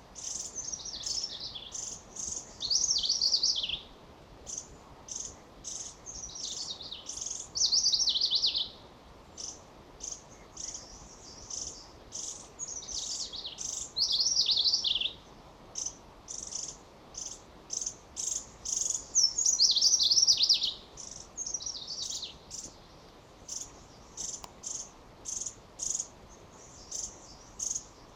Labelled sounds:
Slaty-bellied Tesia (Tesia olivea)
- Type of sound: song